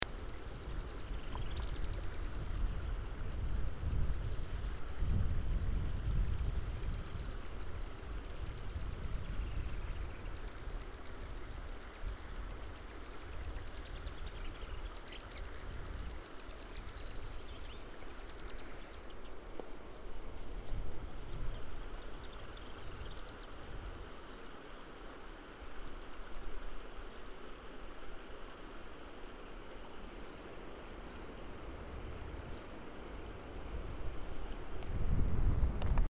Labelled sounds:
Buff-winged Cinclodes (Cinclodes fuscus)
- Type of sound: alarm call
- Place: Valle Challhuaco, Bariloche (PN Nahuel Huapi), Río Negro, Argentina
- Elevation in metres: 1500
- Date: 2015-10-21 00:00
- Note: López-Lanús (2019) Lenga Cinclodes. BLL477/25 (A)